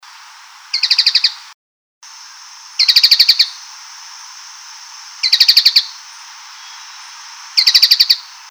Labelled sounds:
Silvery-fronted Tapaculo (Scytalopus argentifrons)
- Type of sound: call
- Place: Monteverde Cloudforest Reserve, Puntarenas, Costa Rica
- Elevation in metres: 1700
- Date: 2002-04-26 00:00